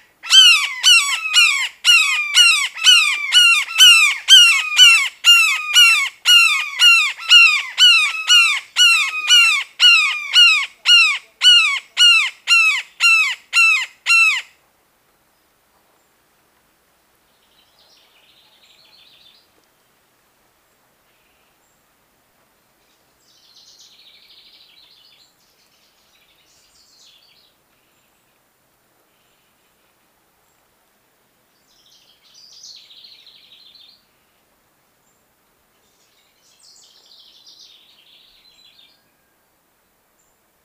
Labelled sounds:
Red-shouldered Hawk (Buteo lineatus)
- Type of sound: call